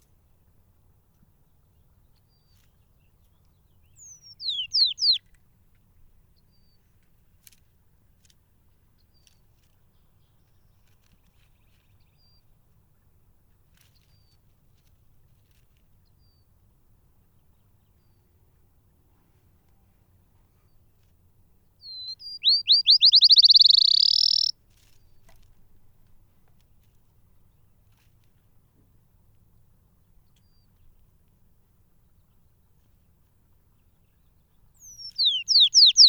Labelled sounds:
Black-chinned Sparrow (Spizella atrogularis)
- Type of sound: song